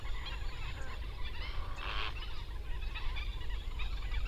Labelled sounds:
Greater Flamingo (Phoenicopterus roseus)
- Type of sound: call, flight call
- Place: Mas d'Agon, Camargue, France
- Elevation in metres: 0
- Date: 2023-07-09 09:00